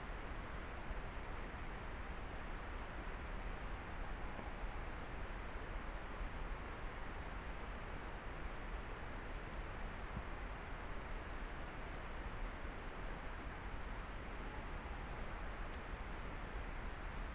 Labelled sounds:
Ural Owl (Strix uralensis)